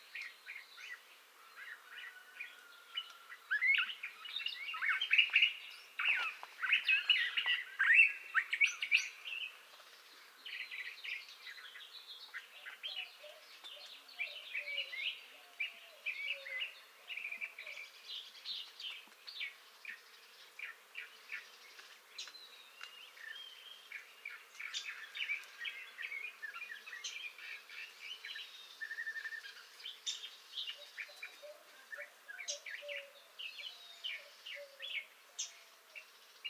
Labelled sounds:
Curve-billed Thrasher (Toxostoma curvirostre)